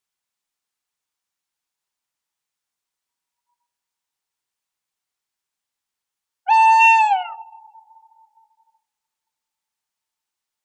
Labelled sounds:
Tawny Owl (Strix aluco)
- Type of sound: song